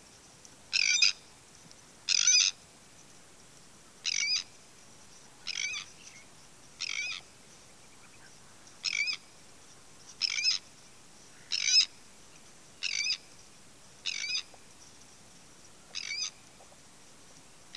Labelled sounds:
Sandwich Tern (Thalasseus sandvicensis)
- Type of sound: nocturnal flight call